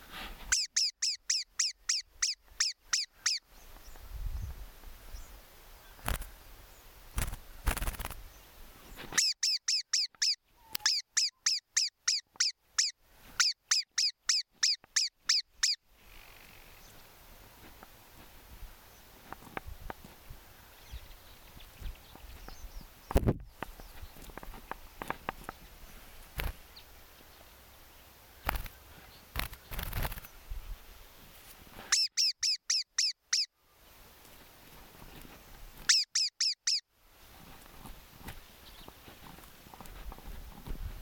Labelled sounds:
Rufous-eared Warbler (Malcorus pectoralis)
- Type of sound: alarm call
- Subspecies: ocularius
- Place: Veld at Florisbad, Soutpan, Free State, South Africa
- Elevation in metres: 1300
- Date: 2018-05-29 09:00
- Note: calling in hand while ringed